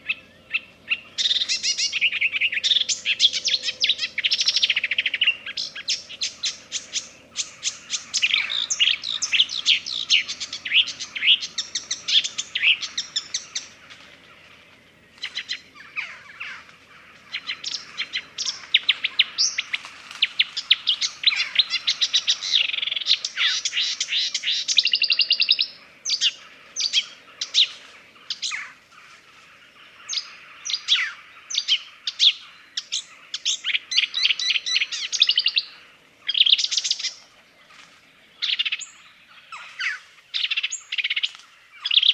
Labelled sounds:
Marsh Warbler (Acrocephalus palustris)
- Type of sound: song